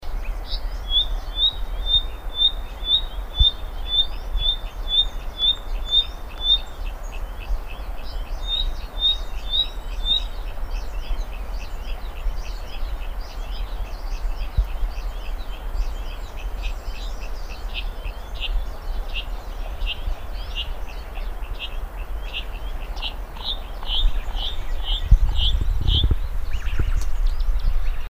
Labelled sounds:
Western Black-headed Batis (Batis erlangeri)
- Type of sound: call, song
- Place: Ndop, Ngo-Ketunjia, Northwest, Cameroon
- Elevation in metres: 2060
- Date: 2012-12-02 06:30
- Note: From forest edge